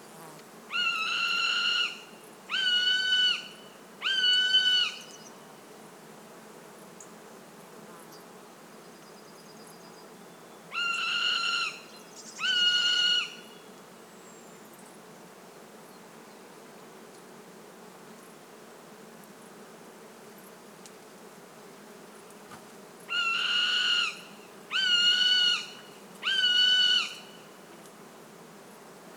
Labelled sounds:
Common Buzzard (Buteo buteo)
- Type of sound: begging call